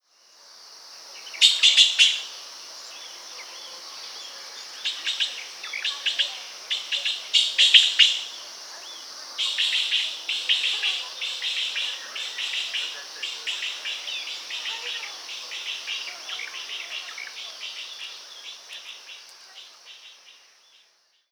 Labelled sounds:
Red-billed Blue Magpie (Urocissa erythroryncha)
- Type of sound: call
- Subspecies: occipitalis
- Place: Back to Nature Eco Resort - Pokhara, Kaski, Gandaki Province, Nepal
- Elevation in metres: 1030
- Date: 2023-11-01 09:10